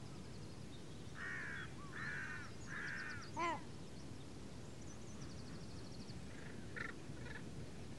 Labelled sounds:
European Herring Gull (Larus argentatus)
- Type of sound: flight call
- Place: Ballyvoge, Cork, County Cork, Ireland
- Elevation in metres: 50
- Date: 2022-05-08 07:30